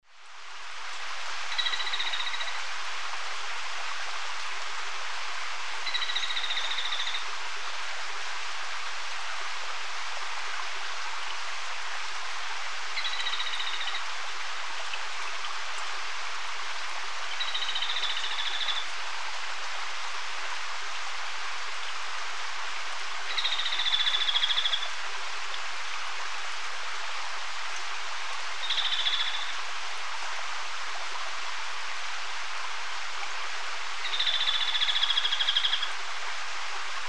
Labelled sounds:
Chusquea Tapaculo (Scytalopus parkeri)
- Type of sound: song
- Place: Reserva Numbala, Palanda, Zamora Chinchipe, Ecuador
- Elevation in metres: 2900
- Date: 2021-05-30 07:00